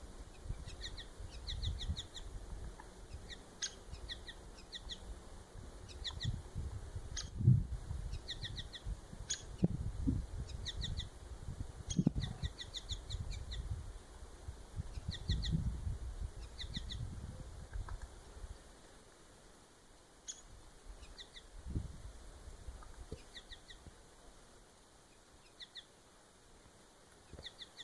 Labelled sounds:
American Goldfinch (Spinus tristis)
- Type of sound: call
- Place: Silver City, Grant County, New Mexico, United States
- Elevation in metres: 1400
- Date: 2015-12-29 14:00
- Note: 7 birds foraging on sunflower heads, "per-tee-tee" belonging to AMGO, and singular "peek!"s belonging to LBWO